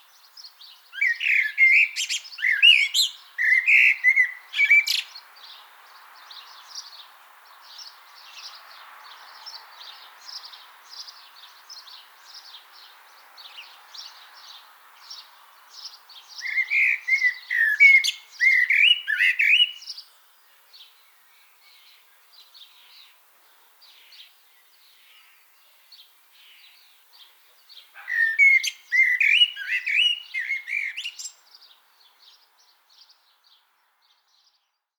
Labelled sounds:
Common Blackbird (Turdus merula)
- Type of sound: song